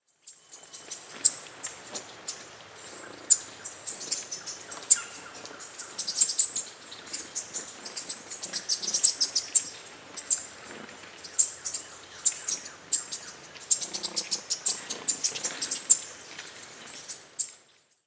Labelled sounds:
Striated Thornbill (Acanthiza lineata)
- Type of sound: call
- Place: Blue Mountains National Park South, New South Wales, Australia
- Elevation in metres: 600
- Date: 2015-05-17 08:30